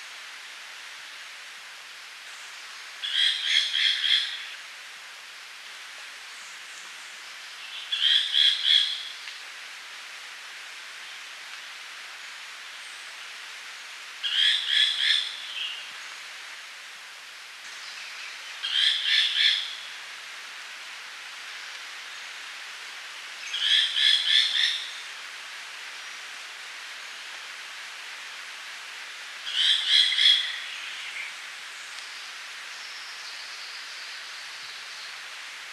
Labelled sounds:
Pernambuco Foliage-gleaner (Automolus lammi)
- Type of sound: song